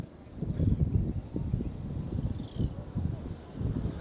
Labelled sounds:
Little Swift (Apus affinis)
- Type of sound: song
- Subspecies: aerobates
- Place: Ankobra Bridge, Ghana
- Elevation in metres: 5
- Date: 2021-11-07 15:30